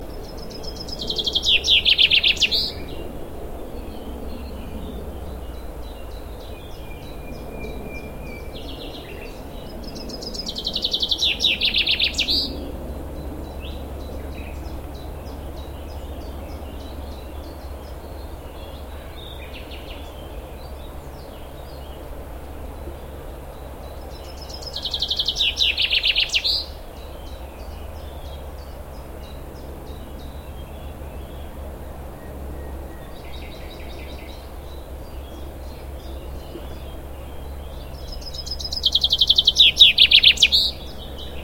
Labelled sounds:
Common Chaffinch (Fringilla coelebs)
- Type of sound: song
- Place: Oostduinen, Meijendel, Den Haag, Netherlands
- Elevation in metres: 0
- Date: 2011-04-25 15:00